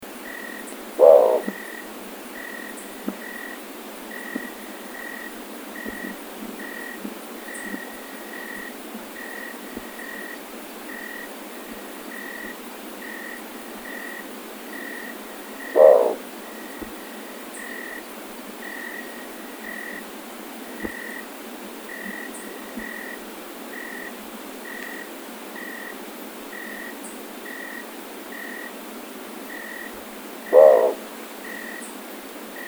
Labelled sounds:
Rusty-barred Owl (Strix hylophila)
- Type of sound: call
- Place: Serra do Lopo, Extrema, Minas Gerais State, Brazil
- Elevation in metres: 1600
- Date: 2013-03-30 19:30